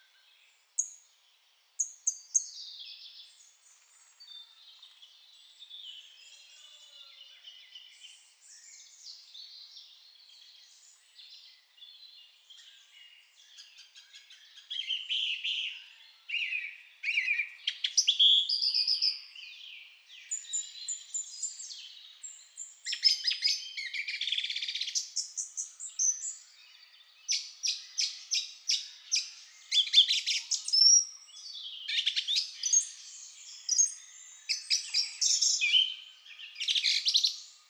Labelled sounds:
Song Thrush (Turdus philomelos)
- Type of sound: song